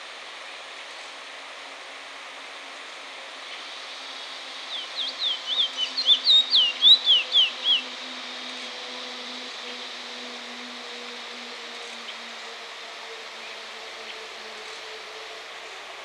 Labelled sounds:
Chestnut-bellied Seed Finch (Sporophila angolensis)
- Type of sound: song